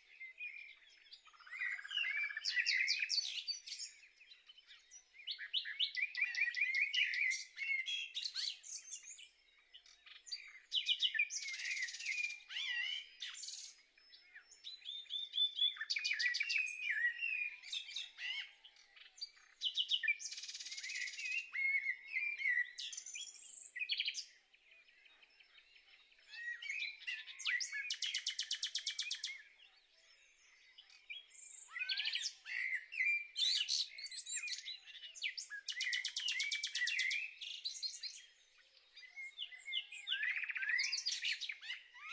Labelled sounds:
Common Blackbird (Turdus merula)